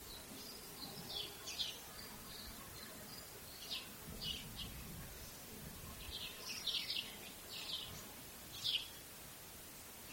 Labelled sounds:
Black-capped White-eye (Zosterops atricapilla)
- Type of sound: song
- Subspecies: atricapilla
- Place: Mount Kerinci, West Sumatra, Sumatra, Indonesia
- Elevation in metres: 2100
- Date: 2015-02-24 10:00